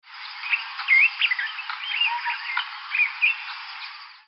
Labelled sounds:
Dark-capped Bulbul (Pycnonotus tricolor)
- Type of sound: song
- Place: Gwassi Hills (western foothills), Nyanza, Kenya
- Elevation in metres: 1150
- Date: 2015-10-31 10:30
- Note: Remarkable song phrase for this species